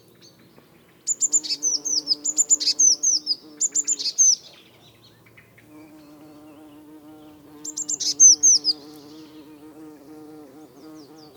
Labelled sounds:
Eurasian Blue Tit (Cyanistes caeruleus)
- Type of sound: song